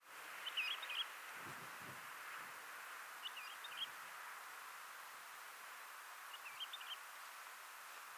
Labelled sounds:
Woodlark (Lullula arborea)
- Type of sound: flight call
- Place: Stolowe Mts. National Park, Powiat kłodzki, Dolnośląskie, Poland
- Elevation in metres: 750
- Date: 2022-10-10 10:00